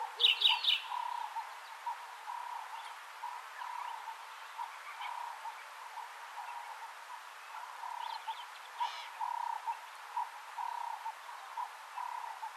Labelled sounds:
Yellow-throated Bush Sparrow (Gymnoris superciliaris)
- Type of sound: song
- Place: Port Alfred, Western District, Eastern Cape, South Africa
- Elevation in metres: 80
- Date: 2017-06-25 09:00
- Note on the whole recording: Two birds seen singing from a tree after being flushed from the group in low grass